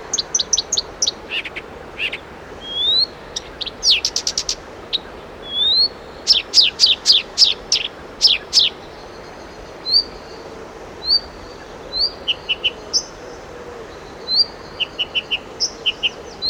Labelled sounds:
Blyth's Reed Warbler (Acrocephalus dumetorum)
- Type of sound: song